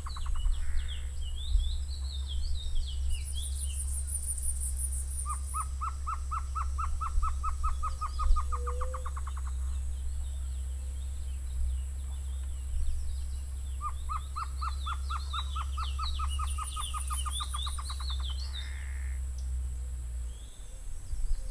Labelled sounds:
Great Antshrike (Taraba major)
- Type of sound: song